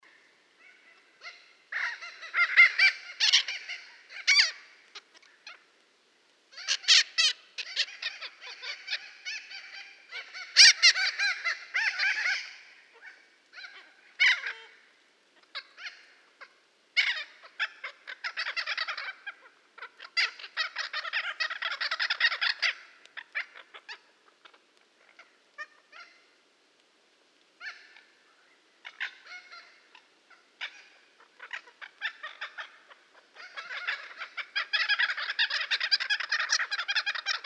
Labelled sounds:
Thick-billed Parrot (Rhynchopsitta pachyrhyncha)
- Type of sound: call
- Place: Cerro Cinco Millas, near Madera, Chihuahua, Mexico
- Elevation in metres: 2600
- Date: 2013-08-10 13:17
- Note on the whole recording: calls of birds at a colony; featuring calls of pair in dead aspen in colony